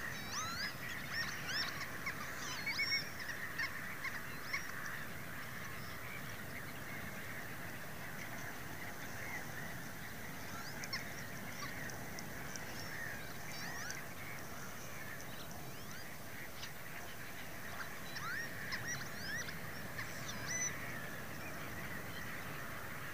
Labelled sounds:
Northern Lapwing (Vanellus vanellus)